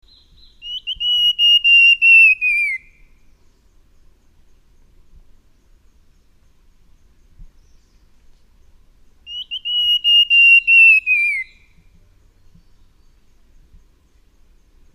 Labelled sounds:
Grey Sibia (Heterophasia gracilis)
- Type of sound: song
- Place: Shillong, Meghalaya, India
- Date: 2006-01-11